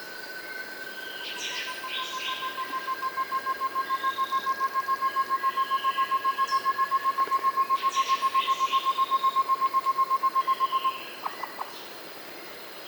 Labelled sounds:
Short-tailed Antthrush (Chamaeza campanisona)
- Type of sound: song